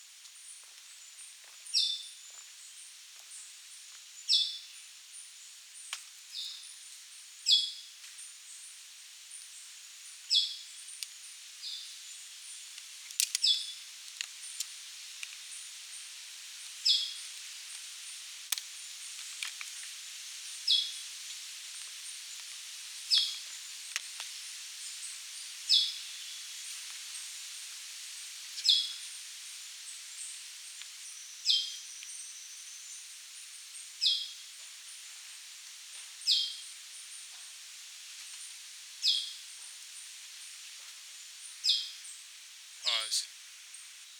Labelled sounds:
White-chinned Thrush (Turdus aurantius)
- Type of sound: call
- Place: Ecclesdown Road, Portland Parish, Jamaica
- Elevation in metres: 140
- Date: 2018-07-13 08:30